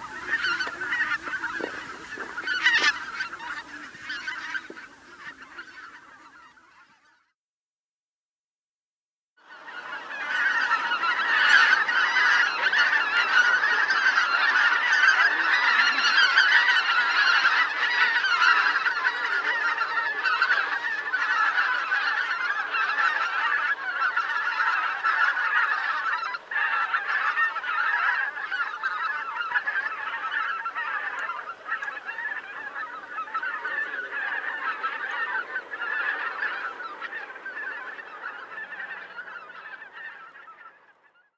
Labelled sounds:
Greater White-fronted Goose (Anser albifrons)
- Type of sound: flight call